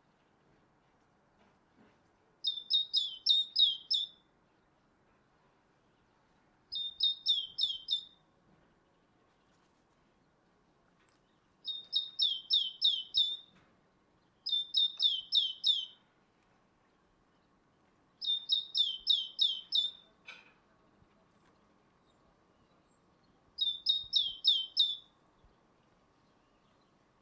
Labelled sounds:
Great Tit (Parus major)
- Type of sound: song